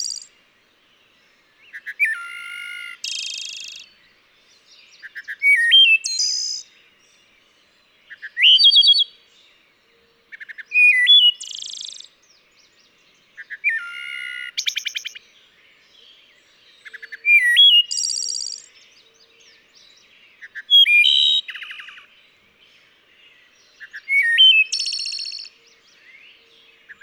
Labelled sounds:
Wood Thrush (Hylocichla mustelina)
- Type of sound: dawn song